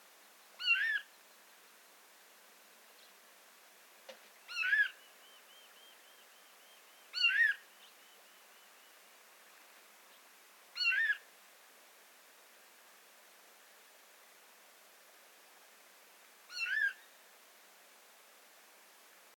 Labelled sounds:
Rufous-bellied Thrush (Turdus rufiventris)
- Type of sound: call